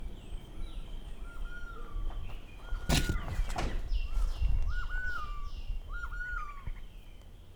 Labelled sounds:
Golden-headed Quetzal (Pharomachrus auriceps)
- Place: Villamaría, Caldas, Colombia
- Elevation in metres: 2500
- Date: 2021-01-20 06:30